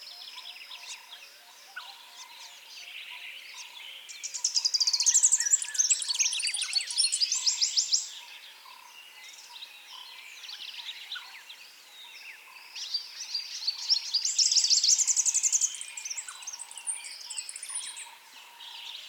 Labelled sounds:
White-bellied Sunbird (Cinnyris talatala)